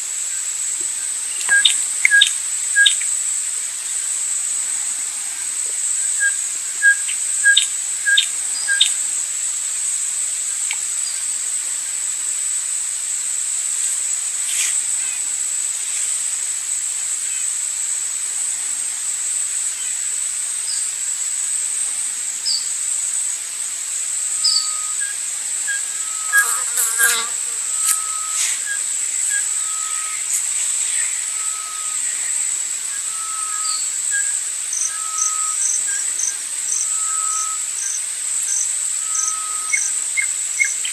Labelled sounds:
Pale Batis (Batis soror)
- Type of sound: call